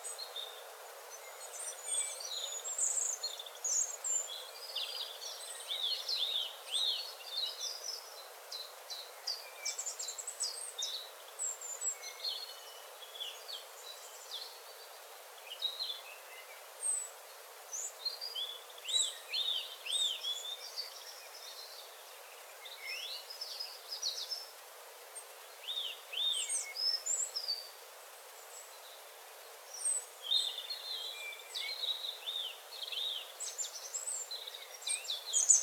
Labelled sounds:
European Robin (Erithacus rubecula)